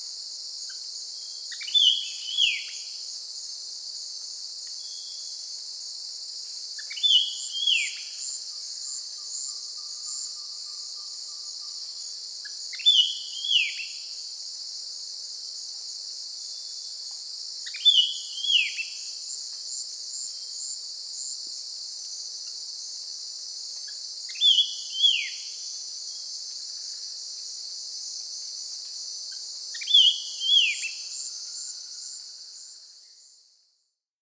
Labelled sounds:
Ringed Antpipit (Corythopis torquatus)
- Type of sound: song